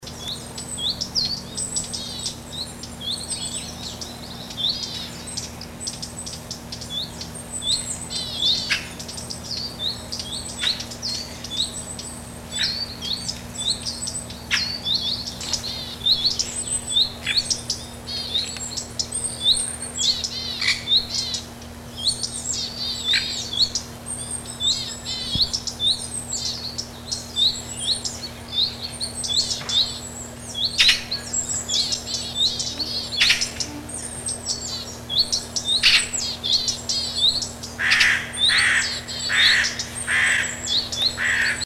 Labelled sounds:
Common Redstart (Phoenicurus phoenicurus)
- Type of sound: alarm call
- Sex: male
- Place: Сосновый, Irkutsky District, Иркутская, Russian Federation
- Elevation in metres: 440
- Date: 1991-07-10 12:30